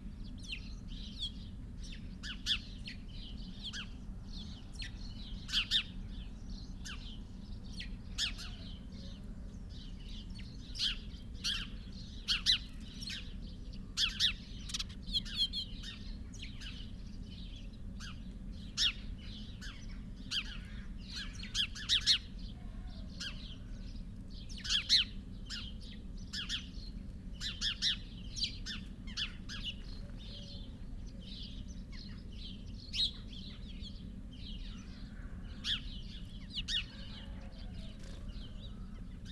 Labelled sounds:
House Sparrow (Passer domesticus)
- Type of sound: call